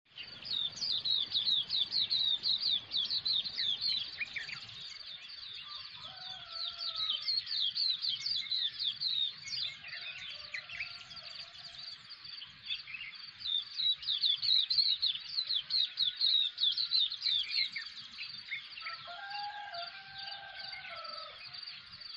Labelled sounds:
Pale White-eye (Zosterops flavilateralis)
- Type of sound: song
- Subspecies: flavilateralis
- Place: Mandegee farm, oloitoktok, Kenya
- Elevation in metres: 1500
- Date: 2020-11-14 5:59